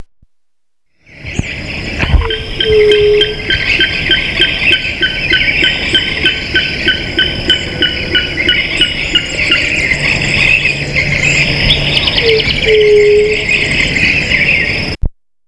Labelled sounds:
Paint-billed Crake (Neocrex erythrops)
- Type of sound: song
- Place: Parque Nacional Chaco, Sargento Cabral Department, Chaco Province, Argentina
- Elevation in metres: 80
- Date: 2010-01-14 09:00